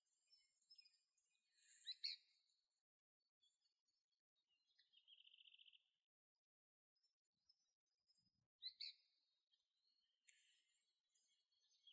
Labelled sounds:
Pale-breasted Spinetail (Synallaxis albescens)
- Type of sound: song
- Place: Petroservicios Casanare SAS, Aguazul, Casanare, Colombia
- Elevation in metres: 220
- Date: 2019-08-19 06:30
- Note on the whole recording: Se elimino ruido con Adobe Audition y elimino descripción Hábitat pastizal alto Clima Lluvia